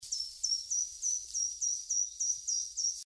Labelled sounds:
Short-toed Treecreeper (Certhia brachydactyla)
- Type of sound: call
- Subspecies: mauritanica
- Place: Ifran, Ifrane Province, Meknes-Tafilalet, Morocco
- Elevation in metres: 1800
- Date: 2016-04-28 08:30
- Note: Old mixed forest in the Middle Atlas, only some background noise modification and some great tit songs removed